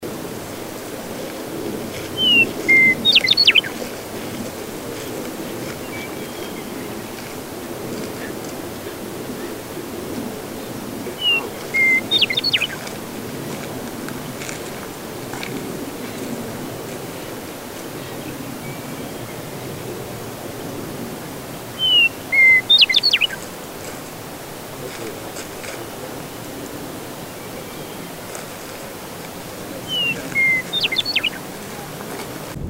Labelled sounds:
Western Meadowlark (Sturnella neglecta)
- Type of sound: song
- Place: Pawnee National Grassland, Colorado, United States
- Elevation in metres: 1200
- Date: 2010-04-23